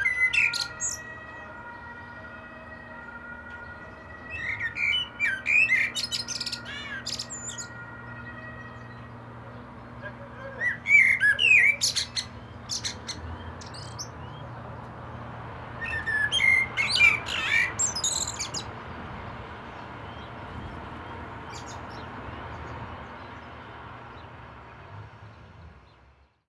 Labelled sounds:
Common Blackbird (Turdus merula)
- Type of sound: song